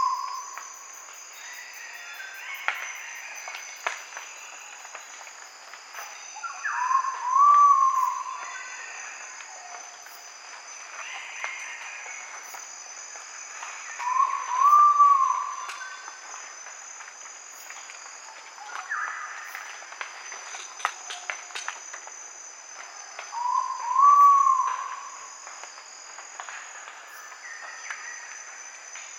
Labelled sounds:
Ivory-breasted Pitta (Pitta maxima)
- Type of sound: song